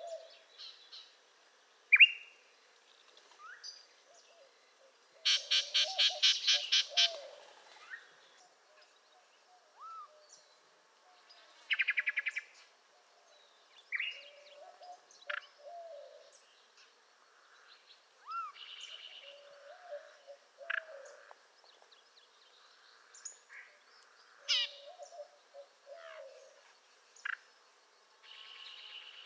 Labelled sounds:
Yellow-breasted Chat (Icteria virens)
- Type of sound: song